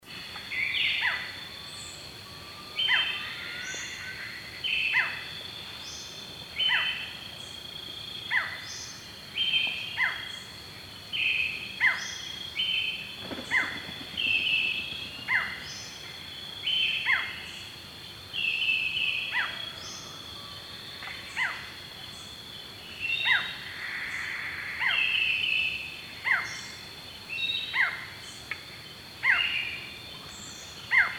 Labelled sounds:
Barred Forest Falcon (Micrastur ruficollis)
- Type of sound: song
- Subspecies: zonothorax
- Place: Magdalena: San Lorenzo ridge, Sierra Nevada de Santa Marta, Colombia
- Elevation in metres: 1780
- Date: 2007-02-05 05:51
- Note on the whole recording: Humid forest. Krabbe (2008) cut 1. Tape reference: A 441-510